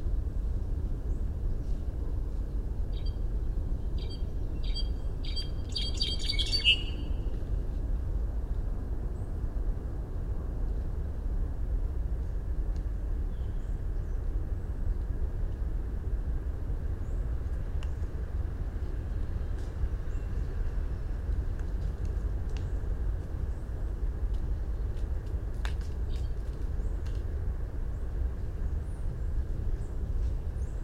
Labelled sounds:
Brown-backed Solitaire (Myadestes occidentalis)
- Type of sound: song